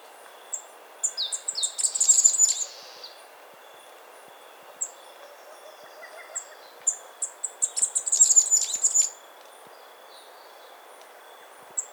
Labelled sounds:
Masked Flowerpiercer (Diglossa cyanea)
- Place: Ibagué, Tolima, Colombia
- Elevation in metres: 2500
- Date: 2020-07-23 08:30